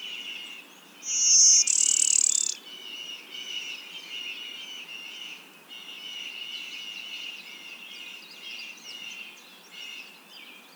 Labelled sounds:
Blue-winged Warbler (Vermivora cyanoptera)
- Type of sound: song